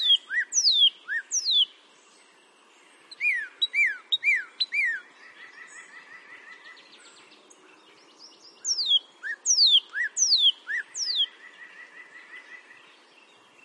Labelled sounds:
Northern Cardinal (Cardinalis cardinalis)
- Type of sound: song